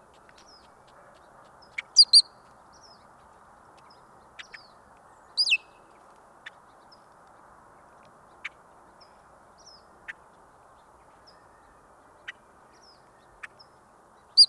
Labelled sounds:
Great-tailed Grackle (Quiscalus mexicanus)